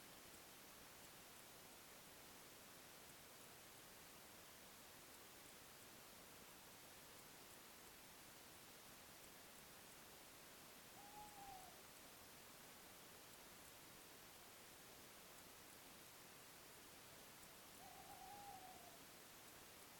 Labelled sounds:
Tawny Owl (Strix aluco)
- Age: adult
- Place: Great Britain (near Warminster), Wiltshire, England, United Kingdom
- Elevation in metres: 110
- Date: 2021-01-08 01:30